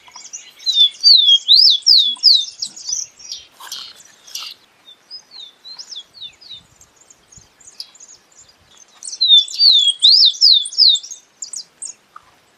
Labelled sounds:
Rufous-collared Sparrow (Zonotrichia capensis)
- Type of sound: duet, song
- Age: adult
- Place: Parque Estadual do Esphinillo Barra do Quaraí, Brazil
- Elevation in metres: 70
- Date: 2021-11-03 9:39